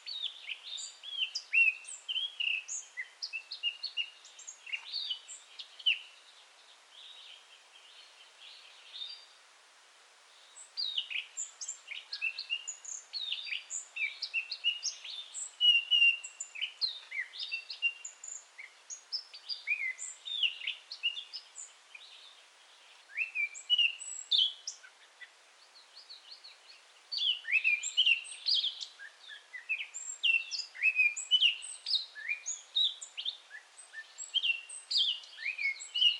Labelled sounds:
Orange Ground Thrush (Geokichla gurneyi)
- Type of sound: song